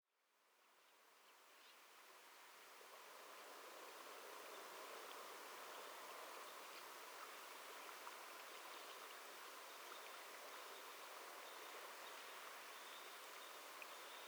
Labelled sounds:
Parrot Crossbill (Loxia pytyopsittacus)
- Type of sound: call, flight call
- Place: Robertsfors Ö, Robertsfors Municipality, Västerbottens län, Sweden
- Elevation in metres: 0
- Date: 2023-09-24 10:00
- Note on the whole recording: Calls from migrating bird